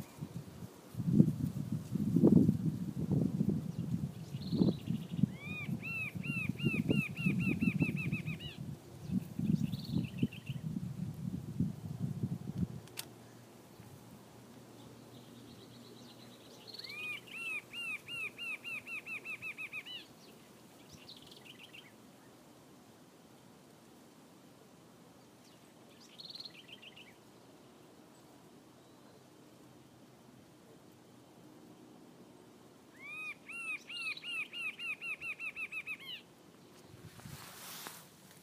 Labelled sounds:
Rufous-capped Antshrike (Thamnophilus ruficapillus)
- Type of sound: song